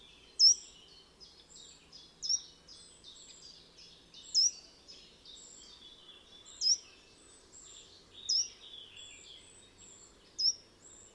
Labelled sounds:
Short-toed Treecreeper (Certhia brachydactyla)
- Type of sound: call
- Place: Bernissart, Hainaut, Wallonie, Belgium
- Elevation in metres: 20
- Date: 2020-05-21 09:00